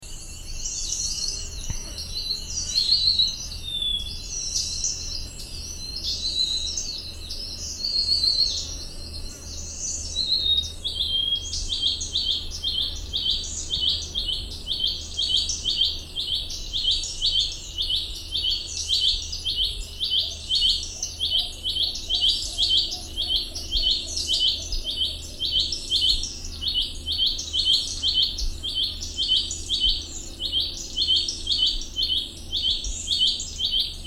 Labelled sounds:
Giant White-eye (Megazosterops palauensis)
- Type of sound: song
- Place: near Point Mgeremdiu, Rock Islands, Palau
- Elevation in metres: 110